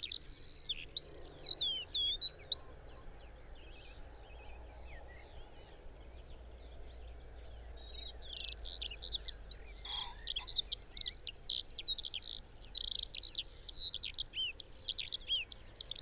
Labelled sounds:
Eurasian Skylark (Alauda arvensis)
- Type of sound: song